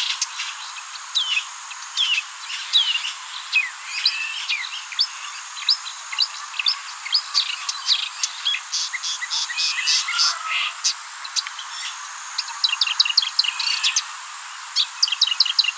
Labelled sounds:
Marsh Warbler (Acrocephalus palustris)
- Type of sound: song